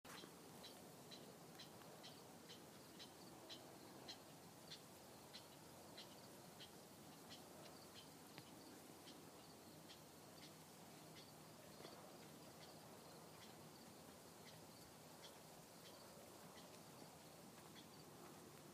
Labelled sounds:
Ridgway's Rail (Rallus obsoletus)
- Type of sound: call
- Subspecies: yumanensis
- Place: Calipatria, Imperial, California, United States
- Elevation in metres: -50
- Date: 2013-04-06 22:15